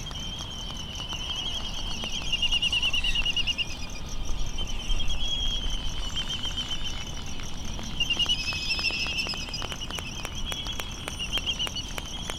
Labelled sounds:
Laysan Albatross (Phoebastria immutabilis)